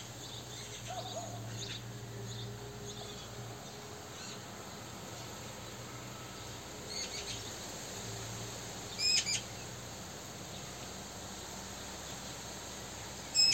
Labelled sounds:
Eurasian Magpie (Pica pica)
- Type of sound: call